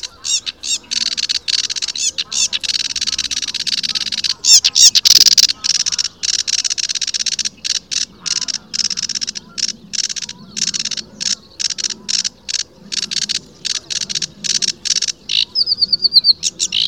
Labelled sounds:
Sedge Warbler (Acrocephalus schoenobaenus)
- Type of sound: song